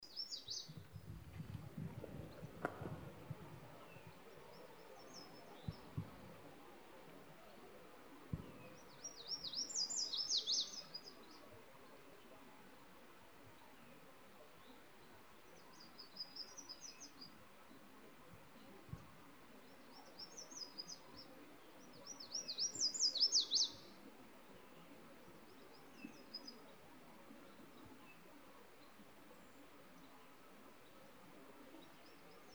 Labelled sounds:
Red-faced Warbler (Cardellina rubrifrons)
- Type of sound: song
- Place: Beatty's in Miller Canyon (near Hereford), Cochise Co, Arizona, United States
- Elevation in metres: 1800
- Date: 2013-05-11 12:00